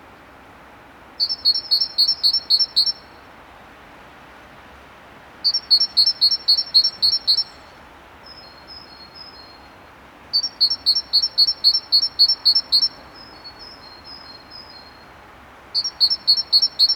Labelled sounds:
Great Tit (Parus major)
- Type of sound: song